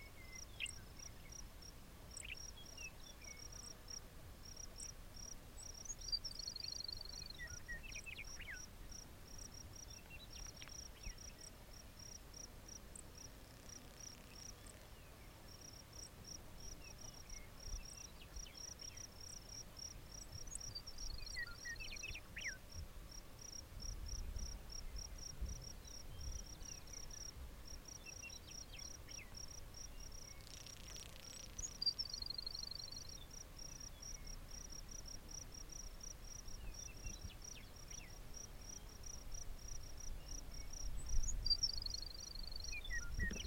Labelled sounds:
Baird's Sparrow (Centronyx bairdii)